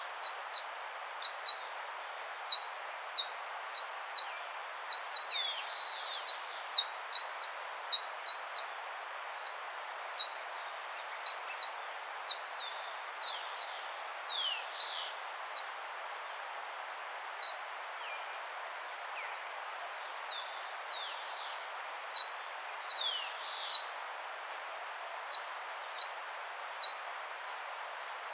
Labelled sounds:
Rufous-collared Sparrow (Zonotrichia capensis)
- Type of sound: call
- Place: Ukuku Rural Lodge, Juntas, Ibague, Tolima, Colombia @ (4.5585, -75.3275), Colombia
- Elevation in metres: 1900
- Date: 2020-02-15 16:00